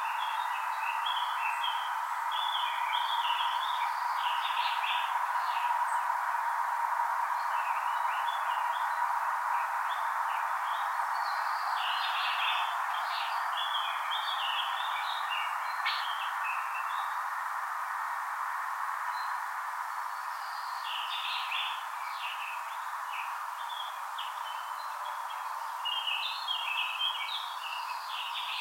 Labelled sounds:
Eurasian Blackcap (Sylvia atricapilla)
- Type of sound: song